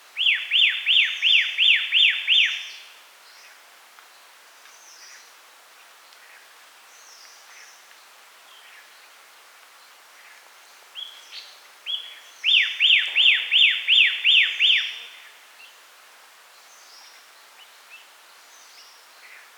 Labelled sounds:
Himalayan Cutia (Cutia nipalensis)
- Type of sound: song